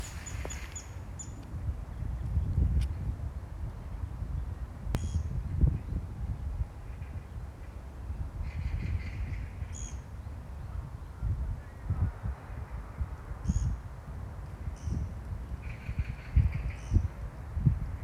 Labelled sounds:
Japanese Pygmy Woodpecker (Yungipicus kizuki)
- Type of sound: call, flight call
- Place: Siping Botanical Garden, Siping, Jilin, China
- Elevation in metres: 200
- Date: 2023-04-13 08:00